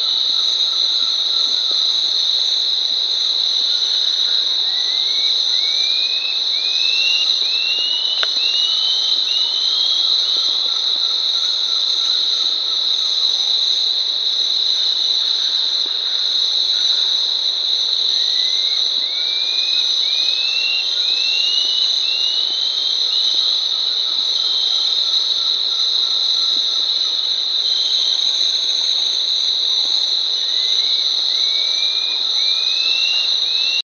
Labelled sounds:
Common Scale-backed Antbird (Willisornis poecilinotus)
- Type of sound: song